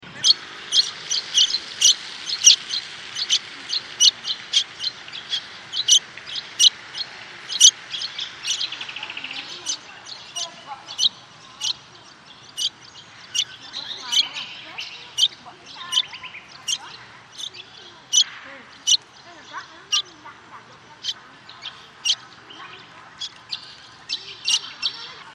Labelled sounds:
Indonesian Honeyeater (Lichmera limbata)
- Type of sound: call
- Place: Bali Botanical Gardens, Bali, Indonesia
- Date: 2009-07-10
- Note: begging juvenil